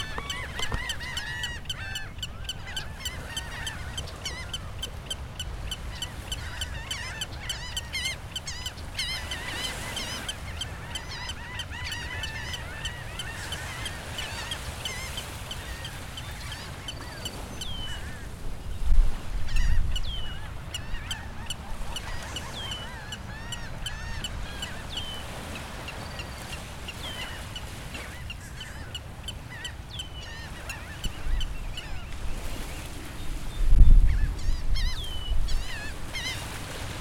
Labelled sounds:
Willet (Tringa semipalmata)
- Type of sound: call
- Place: Conaskonk Point (near Union Beach), Monmouth County, New Jersey, United States
- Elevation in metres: 0
- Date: 2021-06-04 08:00